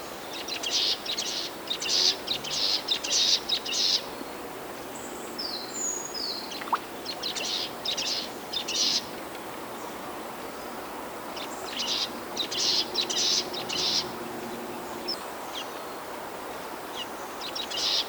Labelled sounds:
Common Waxbill (Estrilda astrild)